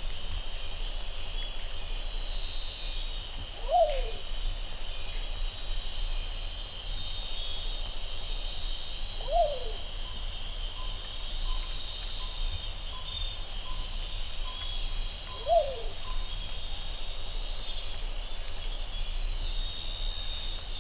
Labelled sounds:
Long-tailed Potoo (Nyctibius aethereus)
- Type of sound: song